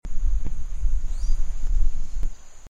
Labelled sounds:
Dusky-backed Jacamar (Brachygalba salmoni)
- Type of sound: call
- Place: Cana, Darien Province, Panama
- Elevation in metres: 450
- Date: 2010-02-13 9:00
- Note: Only this single call note after many attempts to record the species!